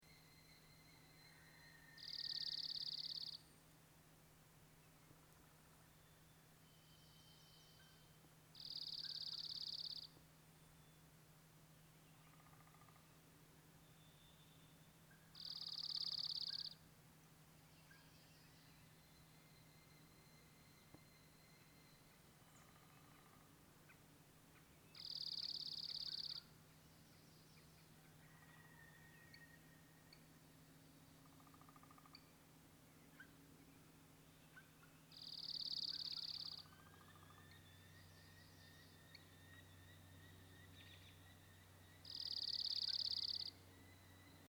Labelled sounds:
Dark-eyed Junco (Junco hyemalis)
- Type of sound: song
- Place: Beluga, Kenai Peninsula Borough, Alaska, United States
- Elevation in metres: 40
- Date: 2015-05-01 09:00